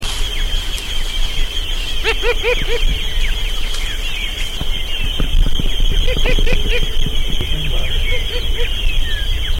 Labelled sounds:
Short-eared Owl (Asio flammeus)
- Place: Cristalina, Goiás, Brazil
- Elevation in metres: 980
- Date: 2009-09-13 05:50
- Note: Ave planando sobre um banhado á margem direita do córrego Cristal(Cristalina, Goiás) Vocalizando durante o vôo e fazendo ataques ao lobo-guará(Chrysocyon brachyurus) Descobrimos seu ninho no solo com um filhote ja voando